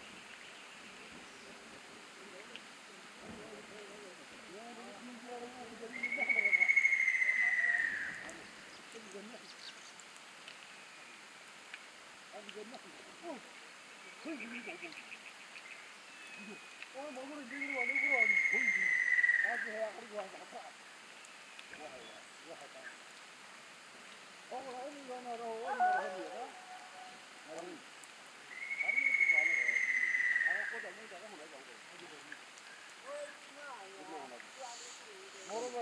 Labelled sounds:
Mountain Kingfisher (Syma megarhyncha)
- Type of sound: song